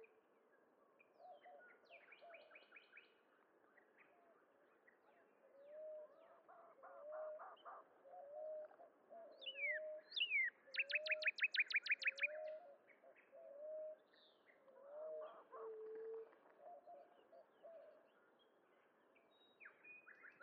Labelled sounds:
Common Ground Dove (Columbina passerina)
- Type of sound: song